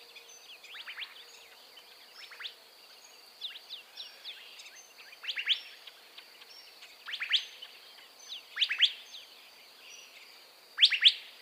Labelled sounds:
Curve-billed Thrasher (Toxostoma curvirostre)